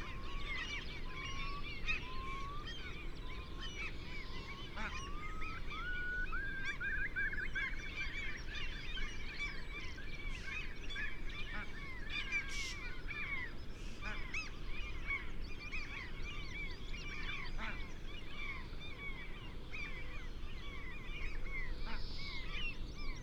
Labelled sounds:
Greylag Goose (Anser anser)
- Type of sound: call